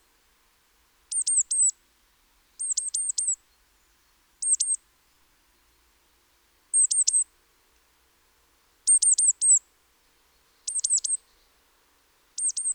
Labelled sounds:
Great Tit (Parus major)
- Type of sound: song